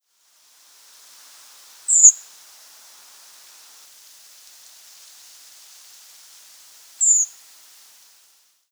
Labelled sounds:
Redwing (Turdus iliacus)
- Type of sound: nocturnal flight call
- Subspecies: iliacus
- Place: Tartu, Tartu City, Tartu maakond, Estonia
- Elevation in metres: 70
- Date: 2020-09-27 23:30
- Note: Two calls from one nocmig session. Hpf